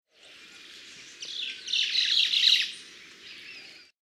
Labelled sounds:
Boat-billed Flycatcher (Megarynchus pitangua)
- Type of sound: call
- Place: Guacimo road north of Tarcoles river, Puntarenas, Costa Rica
- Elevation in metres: 10
- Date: 2010-03-24 06:20